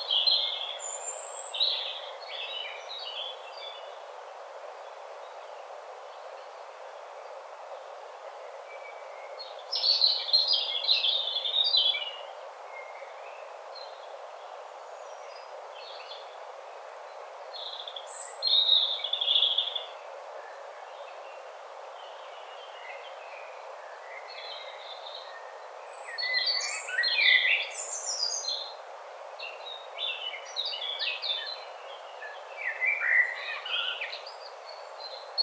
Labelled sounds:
European Robin (Erithacus rubecula)
- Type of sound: song